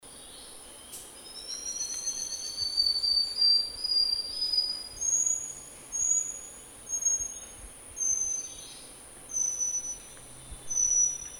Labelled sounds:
Southern Nightingale-Wren (Microcerculus marginatus)
- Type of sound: song
- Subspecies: luscinia
- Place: Altos del Torreón, Altos de Cerro Azul, Panama
- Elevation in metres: 800
- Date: 2015-05-02 11:00
- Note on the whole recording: Song continued for about a minute more with single whistles with ever longer spacing between notes